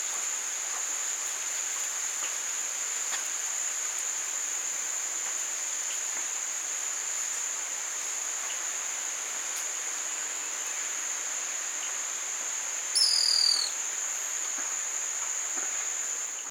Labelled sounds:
Plain Inezia (Inezia inornata)
- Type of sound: call